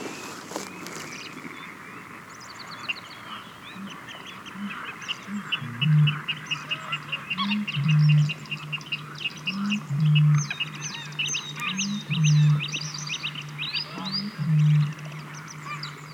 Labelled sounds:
Eurasian Bittern (Botaurus stellaris)
- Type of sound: call
- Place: IVM Preserved country (near Udenhout), Tilburg, Noord-Brabant, Netherlands
- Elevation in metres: 10
- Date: 2020-04-11 20:00